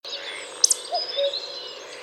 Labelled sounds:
Eurasian Woodcock (Scolopax rusticola)
- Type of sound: flight call, song
- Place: Geel, Antwerpen, Vlaanderen, Belgium
- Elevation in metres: 20
- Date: 2020-05-03 21:25